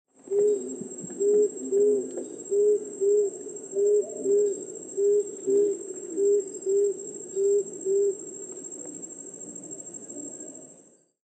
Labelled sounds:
Black-spotted Barbet (Capito niger)
- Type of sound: song
- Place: Colakreek, Para, Suriname
- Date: 2014-03-21 17:00